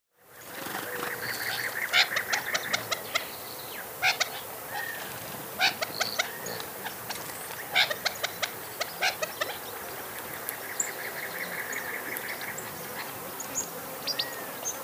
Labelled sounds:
Gambel's Quail (Callipepla gambelii)
- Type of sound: call
- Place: bird feeders on Foothills Road, Portal, Arizona, United States
- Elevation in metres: 1400
- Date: 2015-03-30 11:42
- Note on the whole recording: hidden near active bird feeders